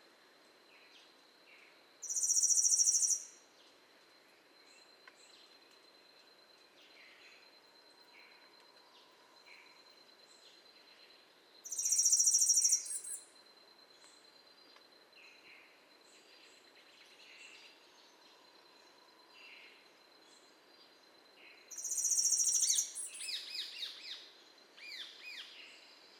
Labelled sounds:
Temminck's Seedeater (Sporophila falcirostris)
- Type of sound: song